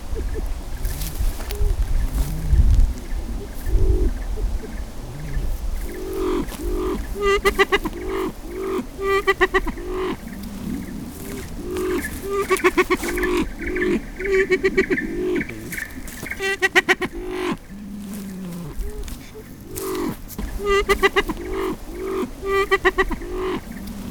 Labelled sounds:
Silver Pheasant (Lophura nycthemera)
- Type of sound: alarm call, call
- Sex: male
- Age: adult
- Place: Tambon Nam Nao, Amphoe Nam Nao, Chang Wat Phetchabun, Thailand
- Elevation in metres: 850
- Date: 2019-11-13 10:30
- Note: The bird was on the open grass campground at Nam Nao NP which is surrounded by montane forest. There are lots of mature pine trees in the camping area. I was photographing other species when the bird approached me and tried pecking at me and other aggressive behaviour. At one stage when I returned to my car the bird tried to attack its reflection in the car door. Very vocal for an hour or more